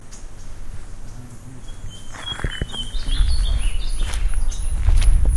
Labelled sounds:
Blue-black Grosbeak (Cyanoloxia cyanoides)
- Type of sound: song
- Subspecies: cyanoides
- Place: Reserva Buenaventura (eastern access track), Piñas, El Oro, Ecuador
- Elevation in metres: 750
- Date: 2020-02-11 12:03